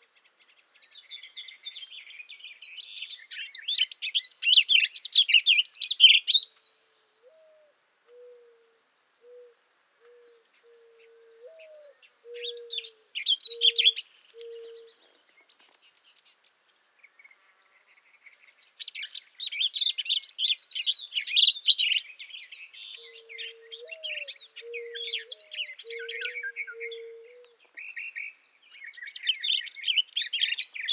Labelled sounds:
Warbling Vireo (Vireo gilvus)
- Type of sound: song